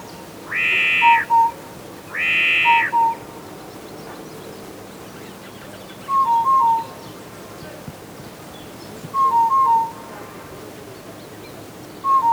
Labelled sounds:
Ethiopian Boubou (Laniarius aethiopicus)
- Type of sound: song
- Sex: female, male
- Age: adult
- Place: ጉለሌ። (near Goro), North Shewa, Oromia, Ethiopia
- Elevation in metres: 2700
- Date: 2023-05-04 08:00